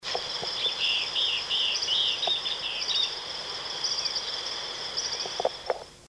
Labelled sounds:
Yellow-bellied Elaenia (Elaenia flavogaster)
- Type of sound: song
- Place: Cajamarca: San José de Lourdes, Peru
- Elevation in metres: 1600
- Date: 1983-09-04